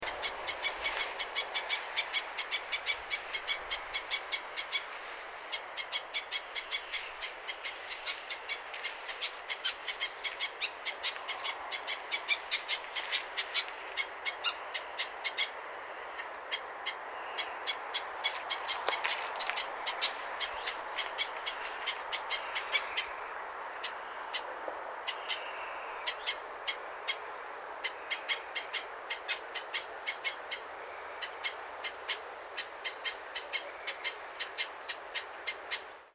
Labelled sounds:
Garden Warbler (Sylvia borin)
- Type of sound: alarm call
- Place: Mława (near Mlawa), Mława County, Masovian Voivodeship, Poland
- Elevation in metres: 140
- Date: 2014-09-14 13:00
- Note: Bird calling inside the shrubs